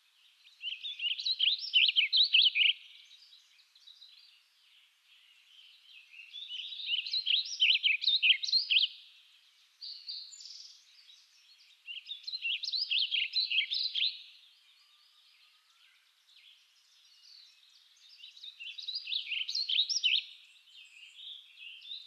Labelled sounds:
Warbling Vireo (Vireo gilvus)
- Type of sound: song